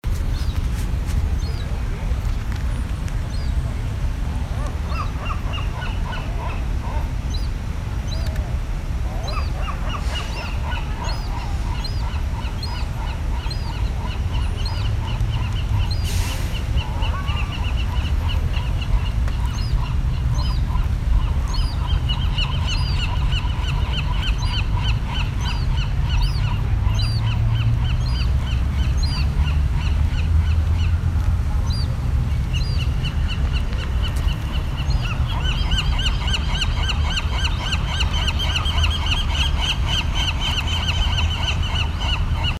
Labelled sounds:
Western Gull (Larus occidentalis)
- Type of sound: begging call
- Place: MacArthur Park Lake (near Los Angeles), Los Angeles County, California, United States
- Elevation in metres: 80
- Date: 2022-08-06 08:00
- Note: Juv observed giving begging call to nearby parent